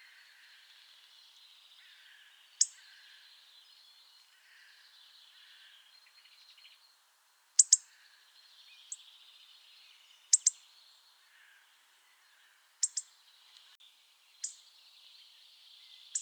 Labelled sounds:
Hawfinch (Coccothraustes coccothraustes)